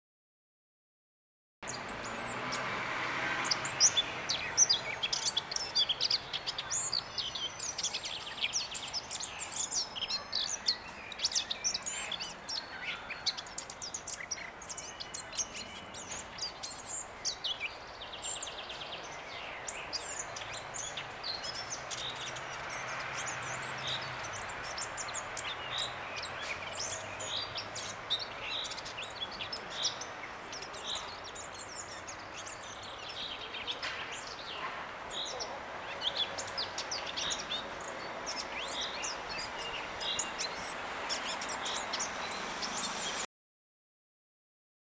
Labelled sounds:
Eurasian Blackcap (Sylvia atricapilla)
- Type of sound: song
- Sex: male
- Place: eBird hotspot: Royal Łazienki Park, Warsaw, Poland
- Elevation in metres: 90
- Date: 2022-05-05 16:00
- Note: Recorded with my ZOOM H5 Handy Recorder. High Pass Filter applied with Audacity. Bird sitting in the tree and singing very low, almost like a sub song. Then suddenly a high twit (By then the recorder was off) and back to the low song again